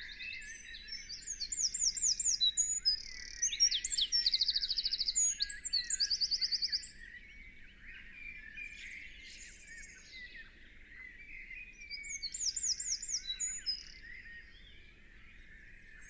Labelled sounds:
Eurasian Wren (Troglodytes troglodytes)
- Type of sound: song